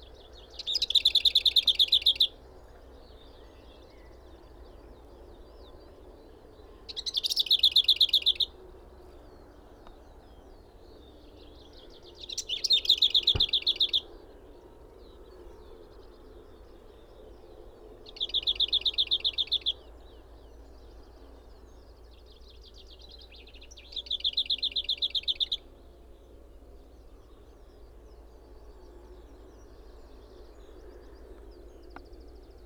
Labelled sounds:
Lesser Whitethroat (Curruca curruca)
- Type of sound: song